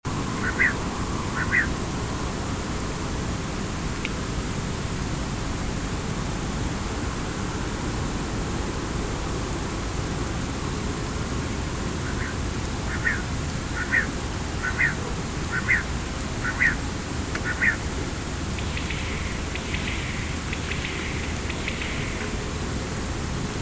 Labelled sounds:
Common Quail (Coturnix coturnix)
- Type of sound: song
- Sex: female
- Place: Ängsgården, Trögden, Uppland, Sweden
- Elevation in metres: 0
- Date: 2018-06-23 00:00
- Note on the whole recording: SNR 14dB(ISO/ITU) (female)